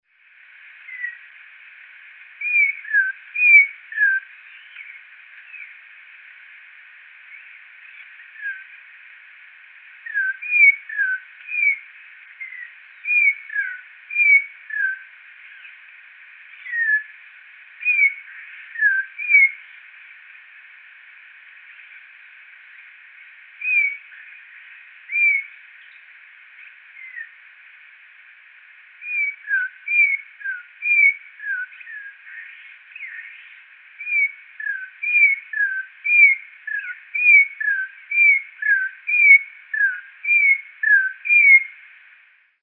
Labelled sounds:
Orange-backed Troupial (Icterus croconotus)
- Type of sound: song
- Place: Laguna Ganso, Hayes, Paraguay
- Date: 2001-08-22